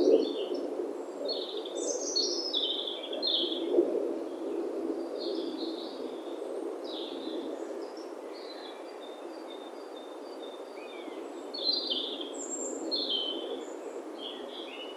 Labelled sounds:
European Robin (Erithacus rubecula)
- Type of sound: song